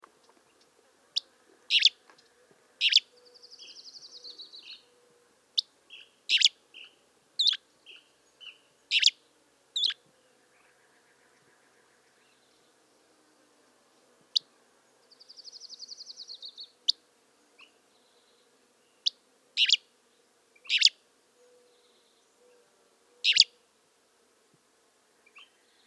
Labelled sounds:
American Grey Flycatcher (Empidonax wrightii)
- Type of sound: call
- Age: adult
- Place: Round Valley, Chiricahua Mountains, Cochise Co., Arizona, United States
- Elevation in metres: 1300
- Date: 2020-04-06 07:31
- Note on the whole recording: interior perch about 6 m up in leafing out hackberries; a migrant, giving song phrases (not in breeding habitat, but potentially only a few km from some of the southernmost breeding spots, most likely will move on a short or long ways) and regular wit calls; interval altered at 1:58, after which in response to playback, when it gave the burry little notes in between various Ash-throated calls; also a clear peer after the first burry call at 1:59